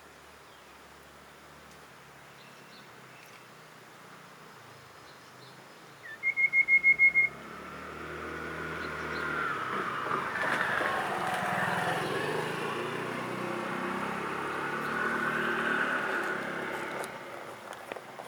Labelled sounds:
Rufous-capped Babbler (Cyanoderma ruficeps)
- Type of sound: song